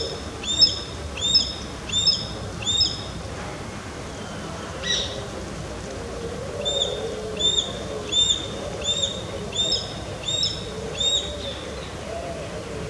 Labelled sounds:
Harris's Hawk (Parabuteo unicinctus)
- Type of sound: song